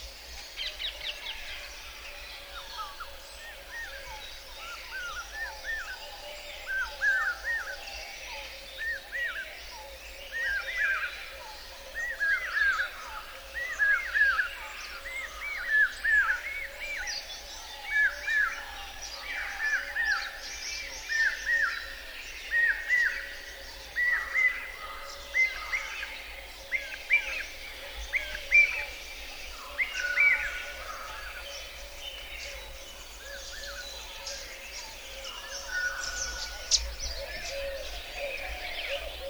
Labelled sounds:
Large Hawk-Cuckoo (Hierococcyx sparverioides)
- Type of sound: song
- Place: Corbett NP, Uttaranchal, India
- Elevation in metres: 600